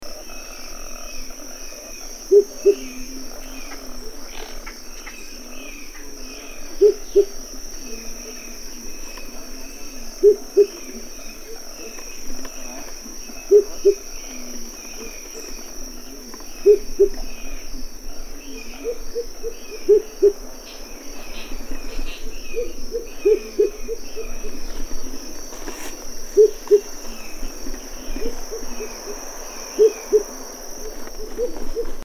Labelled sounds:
Lesson's Motmot (Momotus lessonii)
- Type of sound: song
- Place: Campamento Extremo Internacional, Santa Cruz de Yojoa, Departamento de Cortés, Honduras
- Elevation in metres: 750
- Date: 2019-07-05 18:15